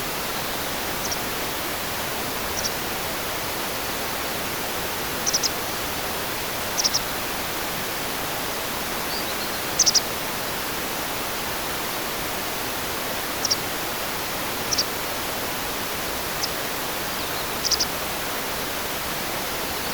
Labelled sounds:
White Wagtail (Motacilla alba)
- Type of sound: call
- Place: Estaca de Bares, A Coruña, Galicia, Spain
- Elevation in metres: 30
- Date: 2020-10-12 19:00
- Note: Zona con cobertura espesa de helechos y otros arbustos en las inmediaciones del cabo